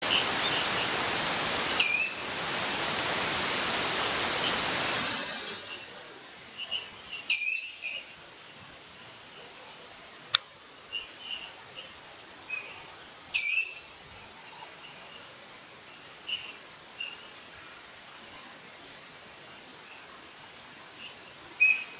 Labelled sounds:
Brown-banded Antpitta (Grallaria milleri)
- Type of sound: call
- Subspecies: milleri
- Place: Murillo, Tolima, Colombia
- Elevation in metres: 2700
- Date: 2018-09-13 16:30
- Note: a couple calling from the inside of a wet undergrowth with a lot of moss and low branches. particularly close to a pasture edge. one of them is callin and the other starting to sing